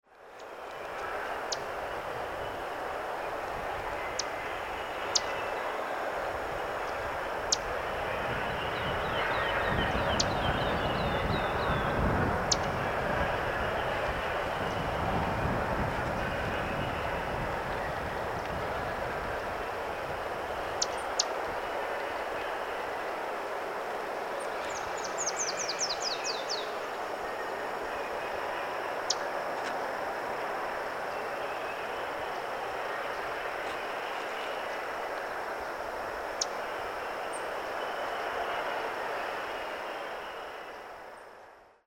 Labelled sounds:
Pine Warbler (Setophaga pinus)
- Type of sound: call
- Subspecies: achrustera
- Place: Central Abaco, Bahamas
- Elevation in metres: 0
- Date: 2008-04-21 12:00